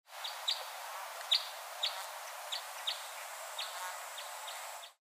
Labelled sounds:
Red Crossbill (Loxia curvirostra)
- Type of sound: flight call
- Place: Białowieża (near Budy), Hajnówka County, Podlaskie Voivodeship, Poland
- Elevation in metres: 180
- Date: 2011-07-26 15:00
- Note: Type C